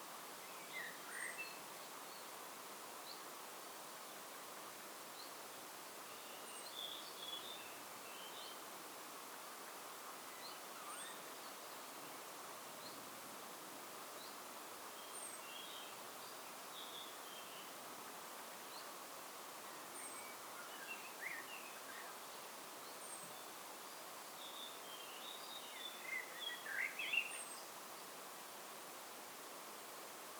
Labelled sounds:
European Robin (Erithacus rubecula)
- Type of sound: call